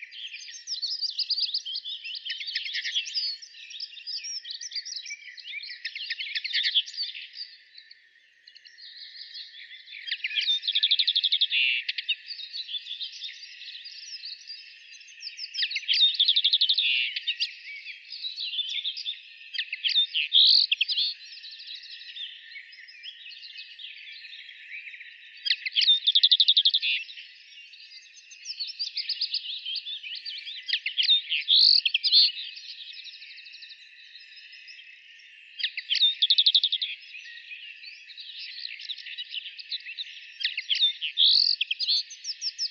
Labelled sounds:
Common Linnet (Linaria cannabina)
- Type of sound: song